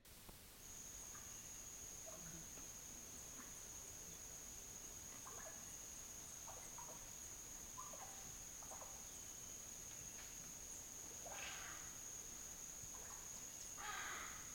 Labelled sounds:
Red-throated Caracara (Ibycter americanus)
- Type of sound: song
- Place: Huila, San Agustin, Colombia
- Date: 1990-12-18